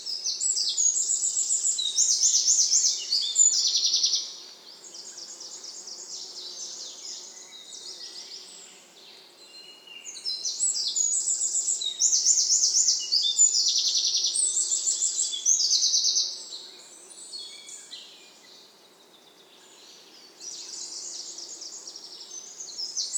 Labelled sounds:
Eurasian Wren (Troglodytes troglodytes)
- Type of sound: song